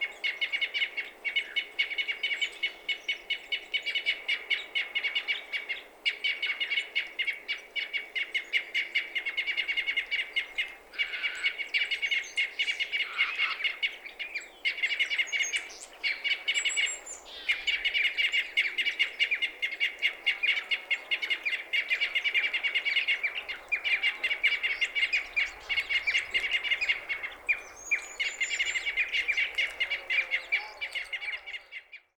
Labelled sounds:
Red Crossbill (Loxia curvirostra)
- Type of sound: call